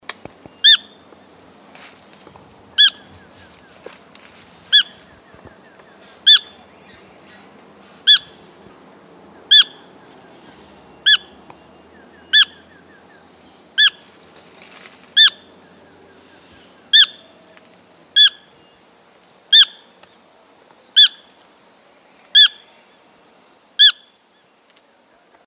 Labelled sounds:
Mouse-colored Tapaculo (Scytalopus speluncae)
- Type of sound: call
- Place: Itatiaia National Park. Agulhas Negras road, Brazil
- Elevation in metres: 2100
- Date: 1997-07-05 08:55